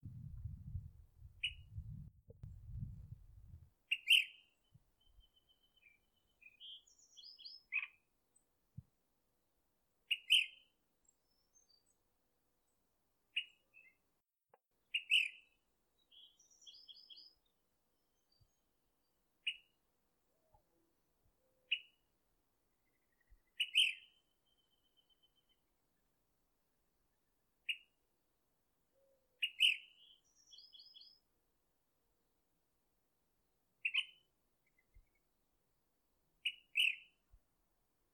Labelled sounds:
Ash-throated Flycatcher (Myiarchus cinerascens)
- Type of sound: song
- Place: Rd 41, Rumsey, Yolo County, California, United States
- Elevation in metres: 160
- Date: 2017-04-22 08:30